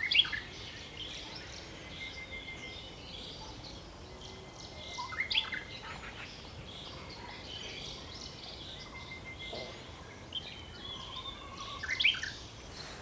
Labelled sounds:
Manchurian Bush Warbler (Horornis canturians)
- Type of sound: song